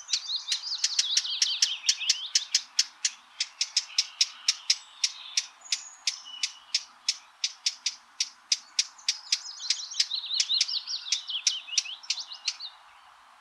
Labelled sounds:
Eurasian Wren (Troglodytes troglodytes)
- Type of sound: song